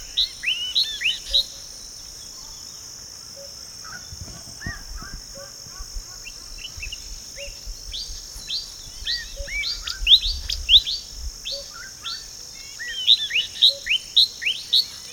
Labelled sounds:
Red-faced Cisticola (Cisticola erythrops)
- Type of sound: song
- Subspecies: sylvia
- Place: Bigodi Swamp, southeast of Kibale NP, Bunyoro, Uganda
- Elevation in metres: 1200
- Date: 2023-07-03 10:30